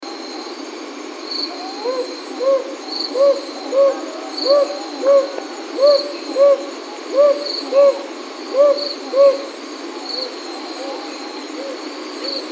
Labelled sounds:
Northern Boobook (Ninox japonica)
- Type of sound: song
- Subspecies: totogo
- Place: Ishigaki, Okinawa Prefecture, Japan
- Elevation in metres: 90
- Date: 2013-06-12 04:30